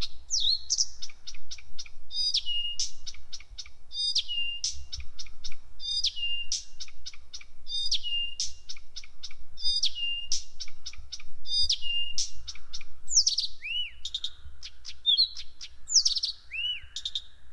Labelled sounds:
Blyth's Reed Warbler (Acrocephalus dumetorum)